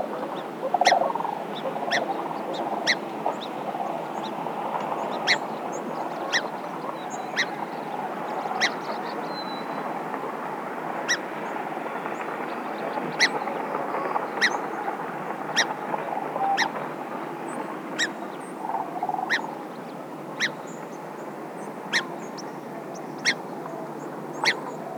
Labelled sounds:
Song Sparrow (Melospiza melodia)
- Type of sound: call